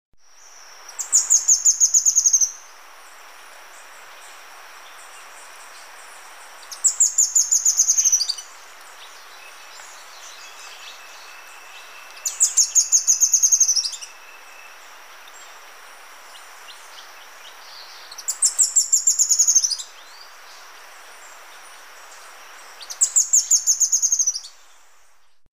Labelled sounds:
Red-faced Spinetail (Cranioleuca erythrops)
- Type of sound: song
- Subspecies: erythrops
- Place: Pichincha: Mindo area, Ecuador
- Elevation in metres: 1400